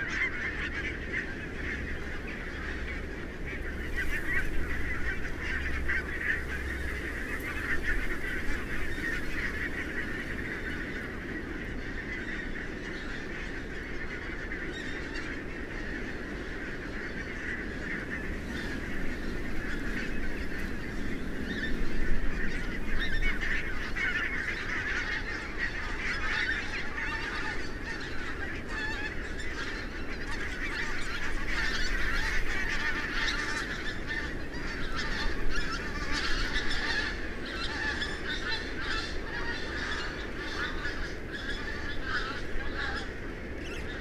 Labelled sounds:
Barnacle Goose (Branta leucopsis)